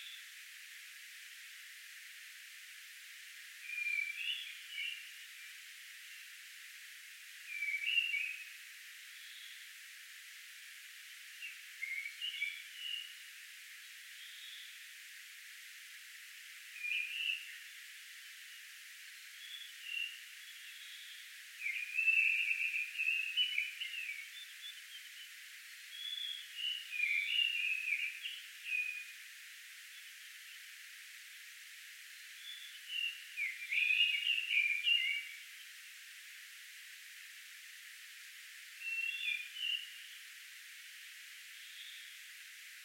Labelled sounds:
Mistle Thrush (Turdus viscivorus)
- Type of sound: song